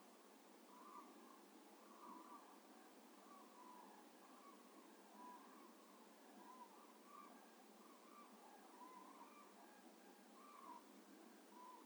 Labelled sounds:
Common Crane (Grus grus)
- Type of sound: flight call